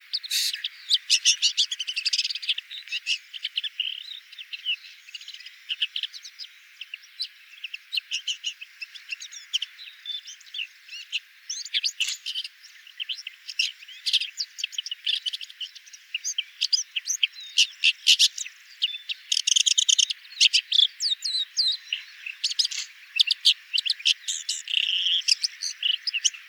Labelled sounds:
Red-backed Shrike (Lanius collurio)
- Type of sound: song
- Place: Grosseto, Provincia di Grosseto, Toscana, Italy
- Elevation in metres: 0
- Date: 2015-05-20 06:00
- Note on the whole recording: Bird perched on a small tree